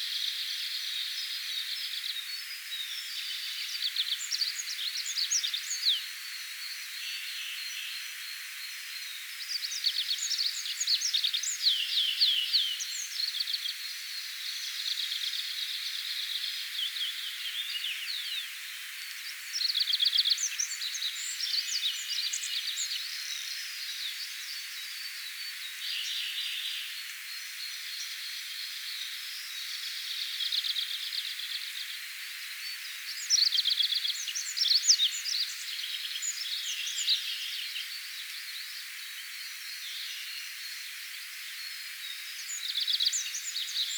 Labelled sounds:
Olive-backed Pipit (Anthus hodgsoni)
- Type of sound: song